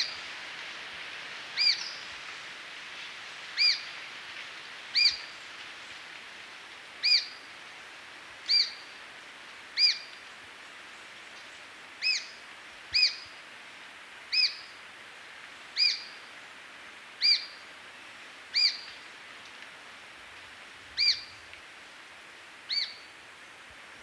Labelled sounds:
Silvery-flanked Antwren (Myrmotherula luctuosa)
- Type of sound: call